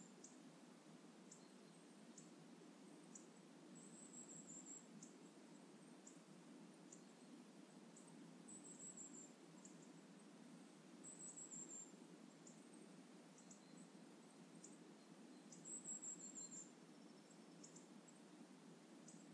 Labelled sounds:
Goldcrest (Regulus regulus)
- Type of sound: call